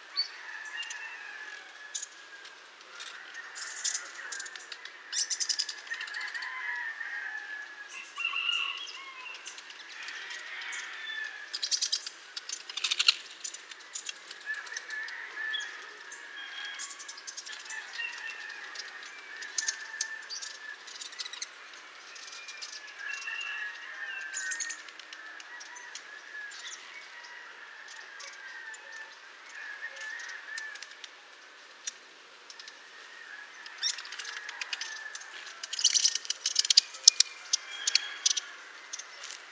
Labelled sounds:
Violet-crowned Hummingbird (Leucolia violiceps)